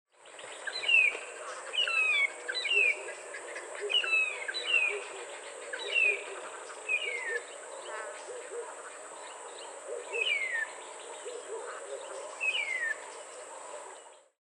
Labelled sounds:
Magpie Shrike (Urolestes melanoleucus)
- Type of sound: song
- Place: Okavango river area, Rundu, Namibia
- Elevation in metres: 1100
- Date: 2016-11-17 11:00